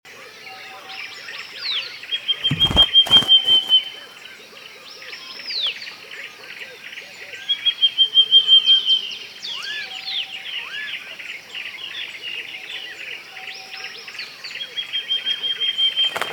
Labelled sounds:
Orange-breasted Bushshrike (Chlorophoneus sulfureopectus)
- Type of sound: song
- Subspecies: similis
- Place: Maasai Education Centre, Narok County, Kenya
- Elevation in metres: 1900
- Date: 2017-03-25 07:50